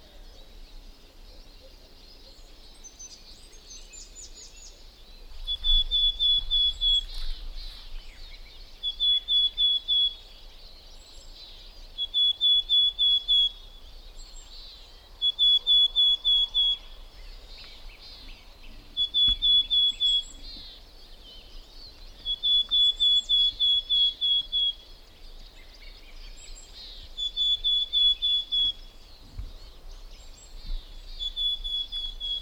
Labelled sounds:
Willow Tit (Poecile montanus)
- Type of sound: song